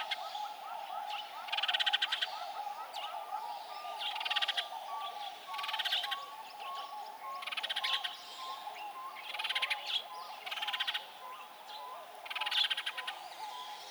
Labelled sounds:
Northern Grey-headed Sparrow (Passer griseus)